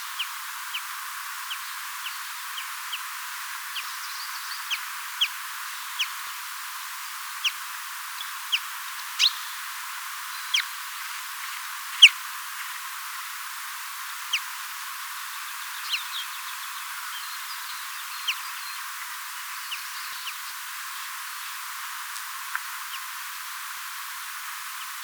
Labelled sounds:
Common Chaffinch (Fringilla coelebs)
- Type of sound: call
- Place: Baikal Ringing Station, Tankhoy, Irkutsk, Russian Federation
- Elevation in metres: 440
- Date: 2018-06-09 08:51